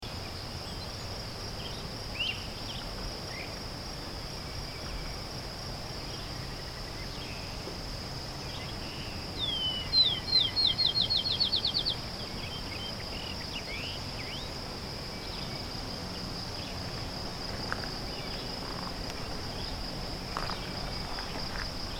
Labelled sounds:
Field Sparrow (Spizella pusilla)
- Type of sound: song
- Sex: male
- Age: adult
- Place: Southwick, Hampden County, Massachusetts, United States
- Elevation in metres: 80
- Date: 2021-06-05 08:30
- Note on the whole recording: Bird singing from small shrub, 10m away. Many background species